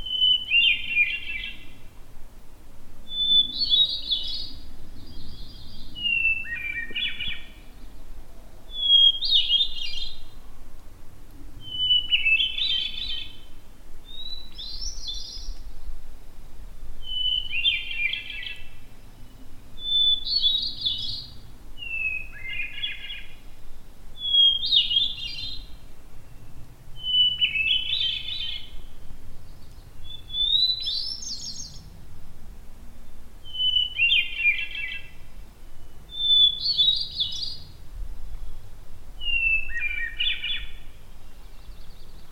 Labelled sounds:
Hermit Thrush (Catharus guttatus)
- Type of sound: song